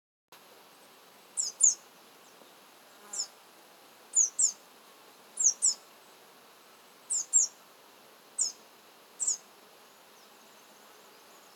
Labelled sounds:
Coal Tit (Periparus ater)
- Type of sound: call
- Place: Taiwan, Taichung City
- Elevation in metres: 3100
- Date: 2021-05-25 08:00